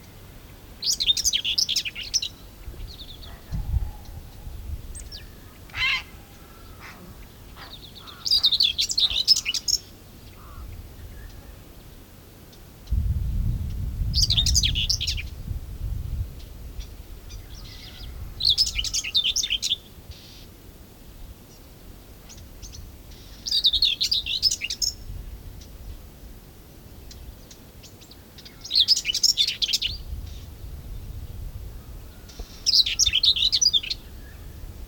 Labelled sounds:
Common Whitethroat (Curruca communis)
- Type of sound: song
- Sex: male
- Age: adult
- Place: Fânațe, Band, Mureș County, Romania
- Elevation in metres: 380
- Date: 2022-05-21 10:48